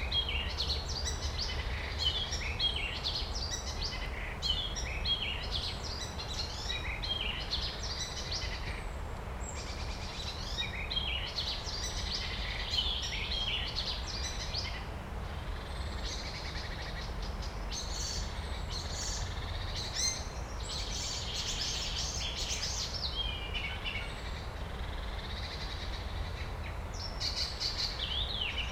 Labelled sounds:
Icterine Warbler (Hippolais icterina)